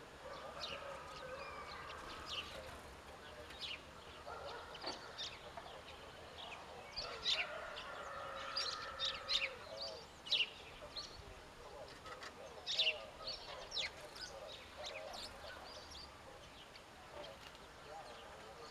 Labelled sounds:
Eurasian Tree Sparrow (Passer montanus)